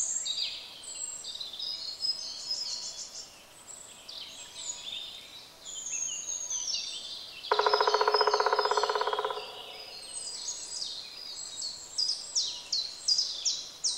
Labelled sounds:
Black Woodpecker (Dryocopus martius)